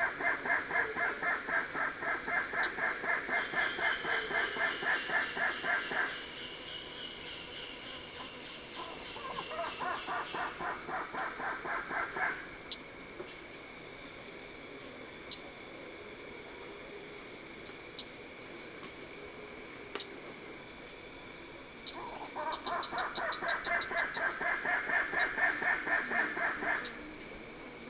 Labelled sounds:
Invisible Rail (Habroptila wallacii)
- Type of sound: song